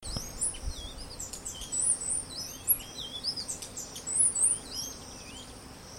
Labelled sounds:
White-eyed Slaty Flycatcher (Melaenornis fischeri)
- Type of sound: song
- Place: UNEP Nature Trail In Gigiri UN Complex, Nairobi, Kenya
- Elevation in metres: 1700
- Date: 2014-11-25 16:00